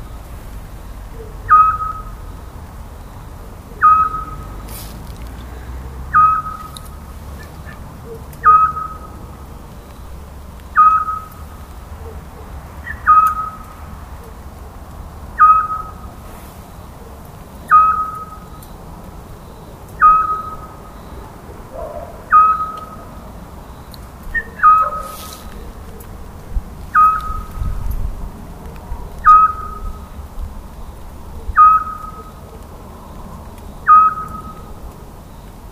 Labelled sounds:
Eurasian Scops Owl (Otus scops)
- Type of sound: song